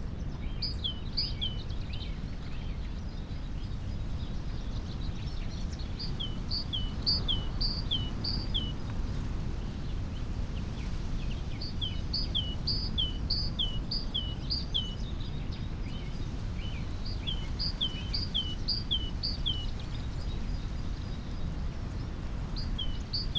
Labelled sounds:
Great Tit (Parus major)